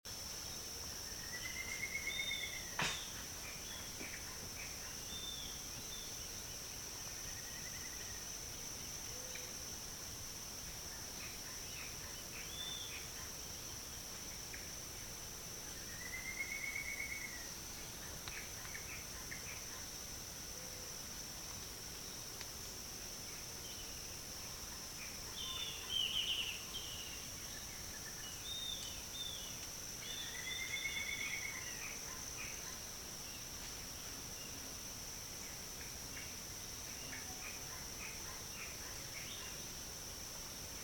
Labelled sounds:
Rusty-breasted Antpitta (Grallaricula ferrugineipectus)